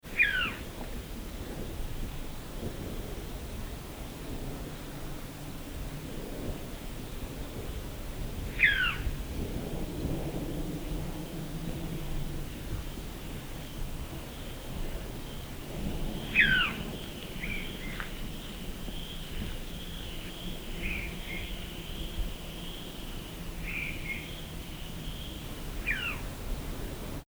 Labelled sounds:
Australian Owlet-nightjar (Aegotheles cristatus)
- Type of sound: call
- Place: Royal National Park, New South Wales, Australia
- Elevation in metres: 30
- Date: 2016-08-15 21:00